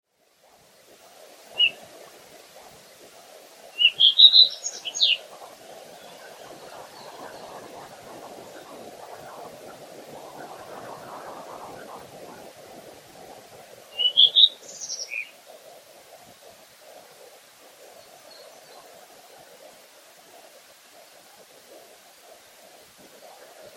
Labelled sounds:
Common Redstart (Phoenicurus phoenicurus)
- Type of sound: song
- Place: Chernyovi Bachiyi, Koprivshtitsa, Sofia Province, Bulgaria
- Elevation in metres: 1200
- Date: 2017-05-14 13:39